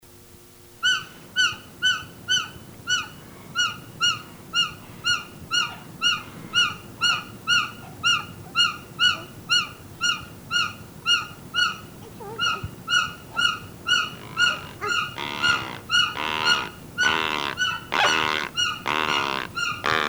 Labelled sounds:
White-winged Guan (Penelope albipennis)
- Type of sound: male song and female rasping call
- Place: Lambayeque: N Olmos, Peru
- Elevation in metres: 500
- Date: 1987-05-25
- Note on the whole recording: Captive birds on Gustavo de Solar's farm. Ref. tape 6B 421-432, 433-444